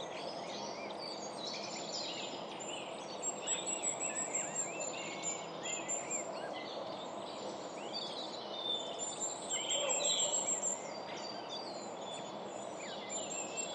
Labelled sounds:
Song Thrush (Turdus philomelos)
- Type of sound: song